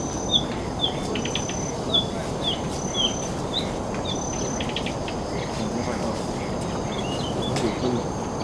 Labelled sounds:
Green-backed Flycatcher (Ficedula elisae)
- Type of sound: call, subsong
- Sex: female
- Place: Dairy Farm Nature Park, Singapore
- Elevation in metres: 50
- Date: 2021-01-31 08:00
- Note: Female was calling low in the bush